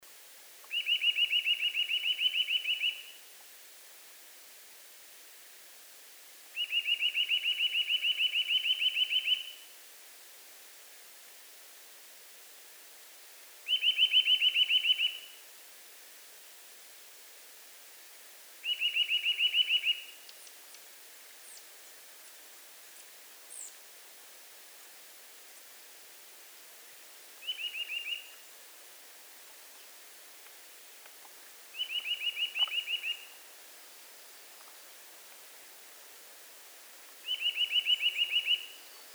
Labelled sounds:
Eurasian Nuthatch (Sitta europaea)
- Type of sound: song
- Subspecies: baicalensis
- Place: Erdene, Ulaanbaatar (approx location), Mongolia
- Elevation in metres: 2000
- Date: 2019-05-21 10:00